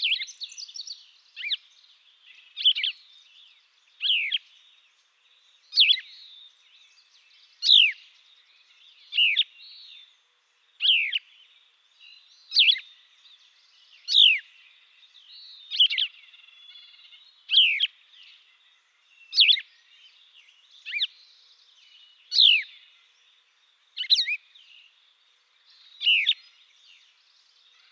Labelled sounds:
Plumbeous Vireo (Vireo plumbeus)
- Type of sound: song